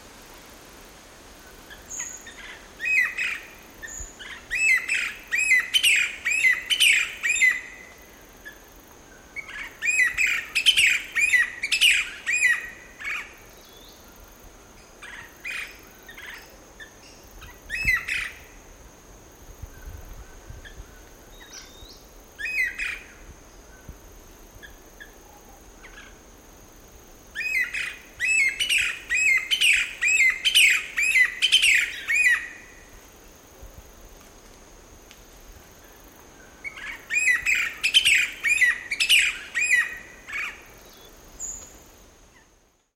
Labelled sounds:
Black Nunbird (Monasa atra)
- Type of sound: song